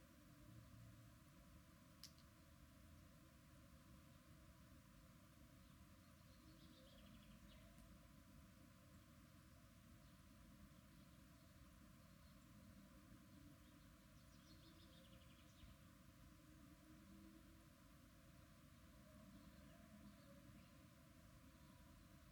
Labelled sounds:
Song Thrush (Turdus philomelos)